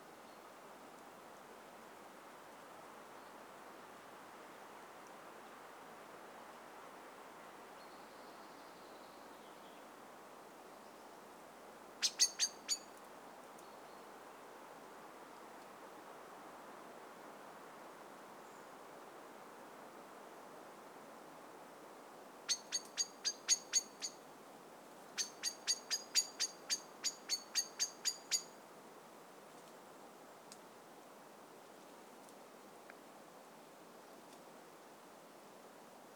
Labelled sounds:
Common Blackbird (Turdus merula)